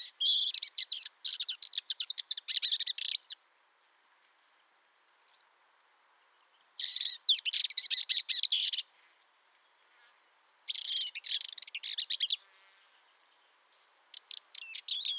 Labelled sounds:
Moltoni's Warbler (Curruca subalpina)